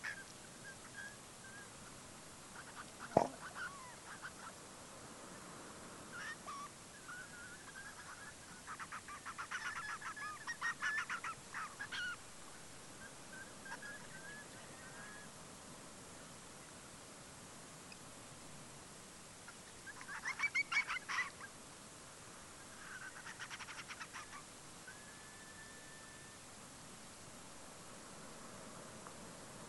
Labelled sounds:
Eurasian Whimbrel (Numenius phaeopus)
- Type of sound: chatter